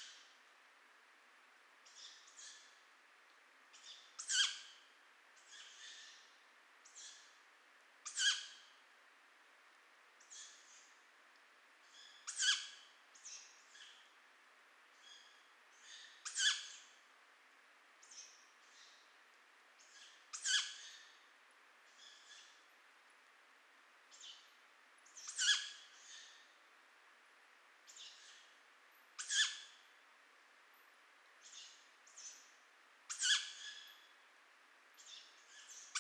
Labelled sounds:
Tawny Owl (Strix aluco)
- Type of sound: begging call